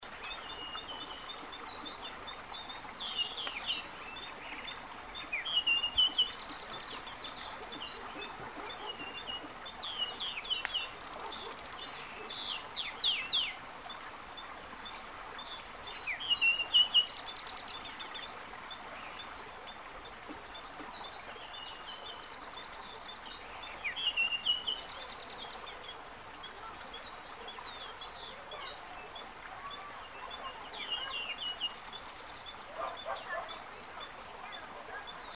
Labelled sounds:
Black-and-white Seedeater (Sporophila luctuosa)
- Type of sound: Song
- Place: Salento (alrededores), Quindio, Colombia
- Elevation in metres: 2000
- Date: 1998-09-19 11:26